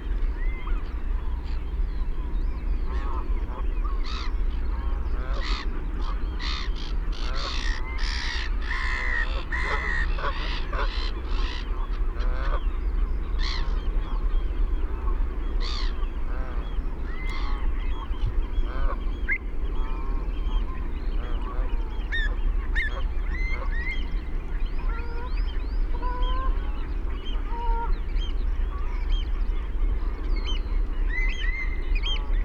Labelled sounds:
Canada Goose (Branta canadensis)
- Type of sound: call